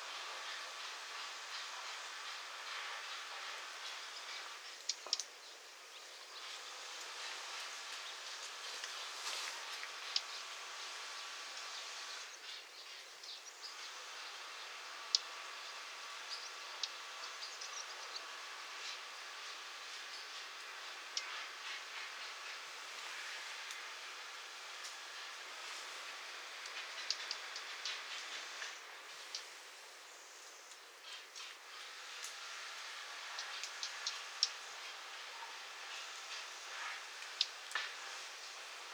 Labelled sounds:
European Pied Flycatcher (Ficedula hypoleuca)
- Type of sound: call